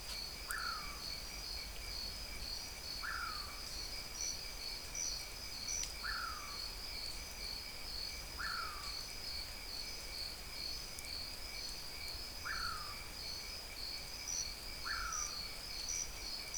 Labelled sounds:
Ocellated Poorwill (Nyctiphrynus ocellatus)
- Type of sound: song